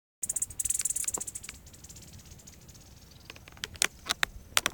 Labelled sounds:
Hooded Tanager (Nemosia pileata)
- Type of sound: song
- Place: Riacho do Olho Dagua Mago-Pão de Açúcar-Alagoas-Brasil, Brazil
- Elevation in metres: 200
- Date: 2012-04-15 8:01